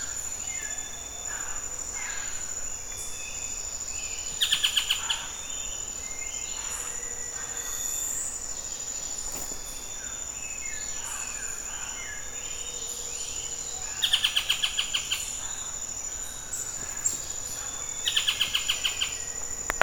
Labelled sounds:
Chiriqui Foliage-gleaner (Automolus exsertus)
- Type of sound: masl approx call